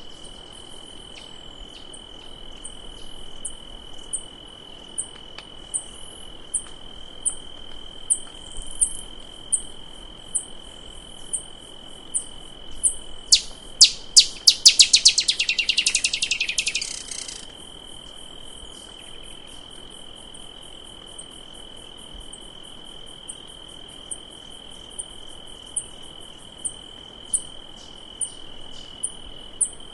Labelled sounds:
Common Bush Tanager (Chlorospingus flavopectus)
- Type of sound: song